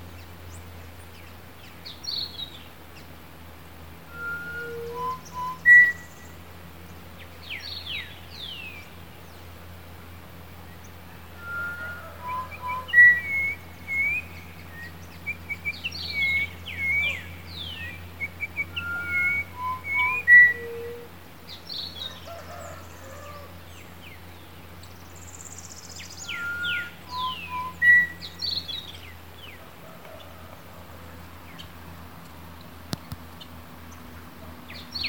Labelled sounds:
Niceforo's Wren (Thryophilus nicefori)
- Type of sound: song